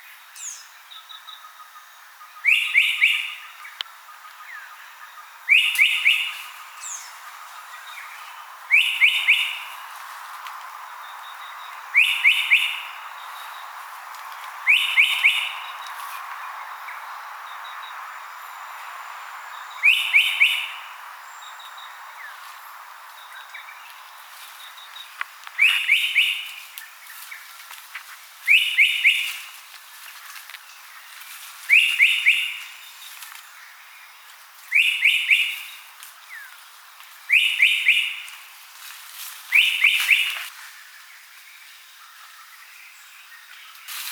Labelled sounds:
Dusky Long-tailed Cuckoo (Cercococcyx mechowi)
- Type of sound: song